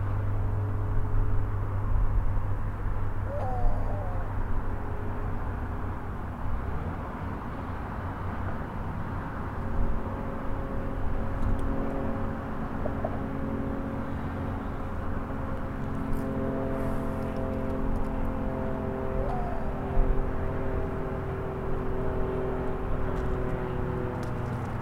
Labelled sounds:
Yellow-crowned Night Heron (Nyctanassa violacea)
- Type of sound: call